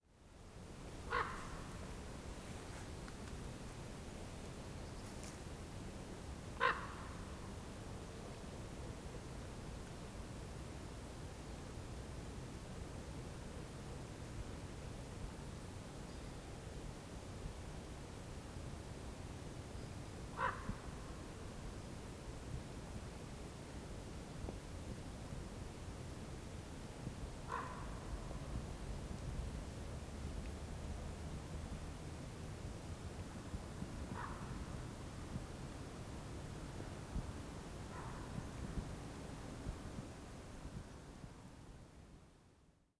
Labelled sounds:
Northern Raven (Corvus corax)
- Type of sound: flight call
- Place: Naturpark Stromberg-Heuchelberg, Baden-Württemberg, Germany
- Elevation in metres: 300
- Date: 2016-12-03 13:10